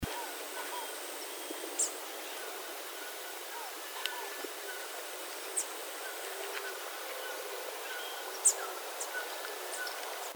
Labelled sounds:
Burnished-buff Tanager (Stilpnia cayana)
- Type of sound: call
- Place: Puerto Lopez, Meta, Colombia
- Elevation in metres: 170
- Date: 2013-03-06 09:30